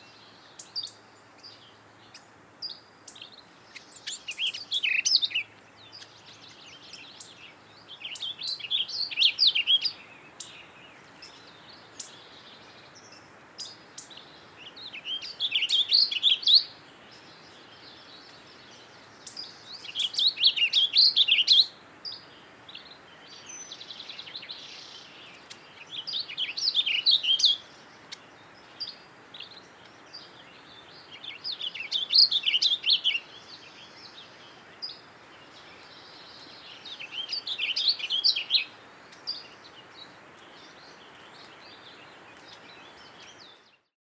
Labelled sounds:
Warbling Vireo (Vireo gilvus)